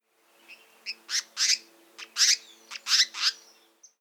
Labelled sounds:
Mascarene Paradise Flycatcher (Terpsiphone bourbonnensis)
- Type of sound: call
- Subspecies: bourbonnensis
- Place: Bébour, Saint-Benoît, France
- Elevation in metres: 1400
- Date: 2017-10-09 10:30